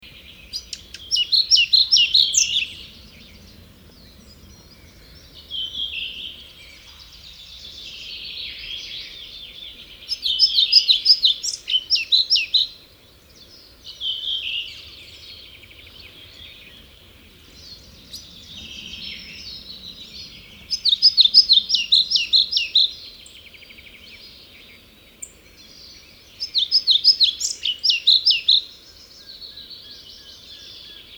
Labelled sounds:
European Pied Flycatcher (Ficedula hypoleuca)
- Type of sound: song
- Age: adult
- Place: Stange, Hedmark, Norway
- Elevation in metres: 150
- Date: 2020-05-21 07:38